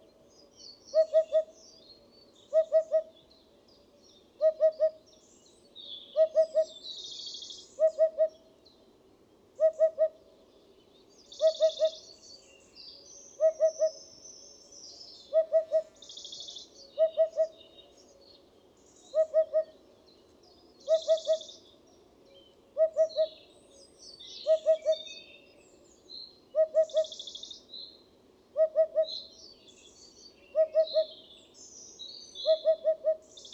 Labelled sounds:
Eurasian Hoopoe (Upupa epops)